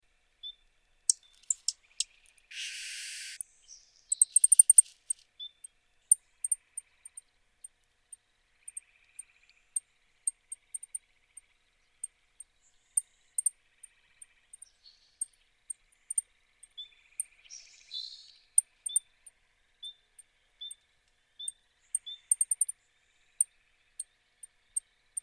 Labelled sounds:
LeConte's Sparrow (Ammospiza leconteii)
- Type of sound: call
- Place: McGregor Marsh, Aitkin Co., Minnesota, United States
- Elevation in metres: 370
- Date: 2012-06-04 00:30
- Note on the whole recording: calls from the same bird as XC103077 in response to playback of the flight song. The bird flew in to close range, and gave the lower pitched chip calls and the quiet hissing call before going back to the more normal tsip calls; one flight song off focus at the end of the cut